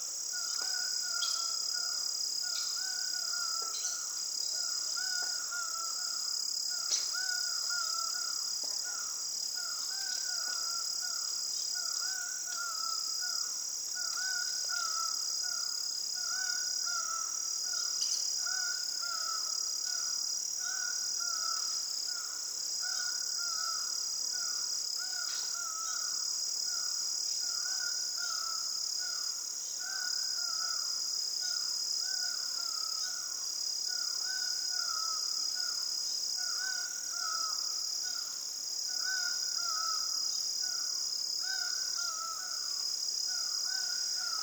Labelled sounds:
Laughing Falcon (Herpetotheres cachinnans)
- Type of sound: call